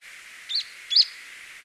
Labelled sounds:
Brown-backed Chat-Tyrant (Ochthoeca fumicolor)